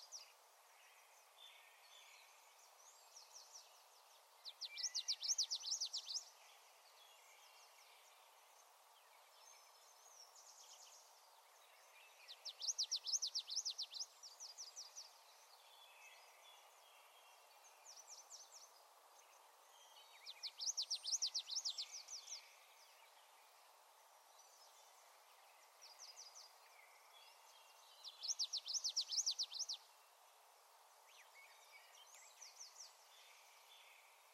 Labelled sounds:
Hooded Yellowthroat (Geothlypis nelsoni)
- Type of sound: song